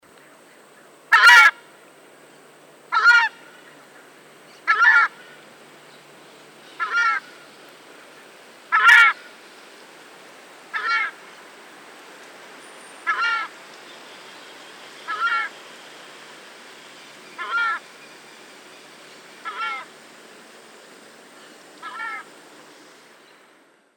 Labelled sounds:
Southern Screamer (Chauna torquata)
- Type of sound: flight call
- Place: Aquidauana, MS. Fazenda Aguapé, Brazil
- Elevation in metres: 128
- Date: 2004-07-16 10:28
- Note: Pasture and gallery forest. Single bird